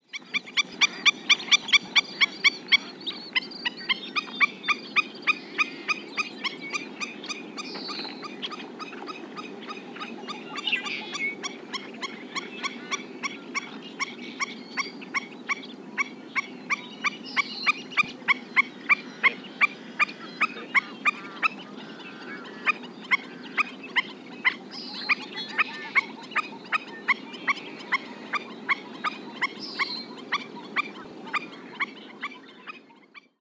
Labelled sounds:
Black-necked Stilt (Himantopus mexicanus)
- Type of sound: call
- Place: San Luis National Wildlife Refuge, Stevinson, Merced County, California, United States
- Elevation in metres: 20
- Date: 2016-05-02 9:12
- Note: A pair of Black-necked Stilts, same individuals as at 9:19